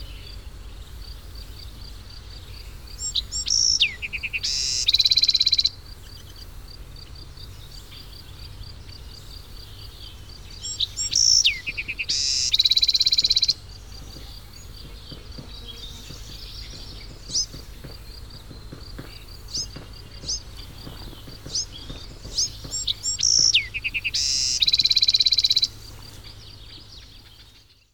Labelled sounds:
Bewick's Wren (Thryomanes bewickii)
- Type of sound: song